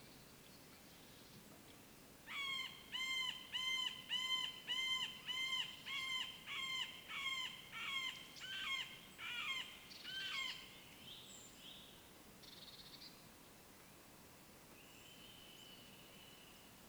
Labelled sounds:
Middle Spotted Woodpecker (Dendrocoptes medius)
- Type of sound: song
- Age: adult
- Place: Gmina Rydzyna (near Rydzyna), Powiat leszczyński, Wielkopolskie, Poland
- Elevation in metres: 90
- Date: 2023-02-12 08:37
- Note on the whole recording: Old large castle park. Bird singing from an oak. No edit. The same bird as on XC820445